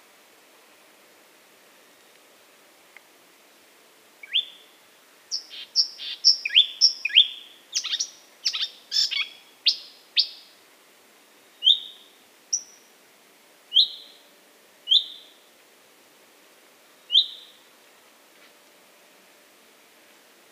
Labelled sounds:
Marsh Warbler (Acrocephalus palustris)
- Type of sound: song